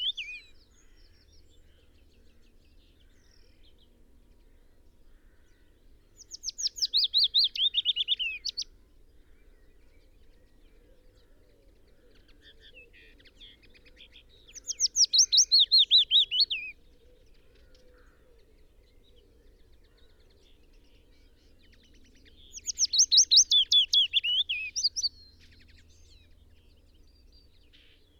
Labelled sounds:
Willow Warbler (Phylloscopus trochilus)
- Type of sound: song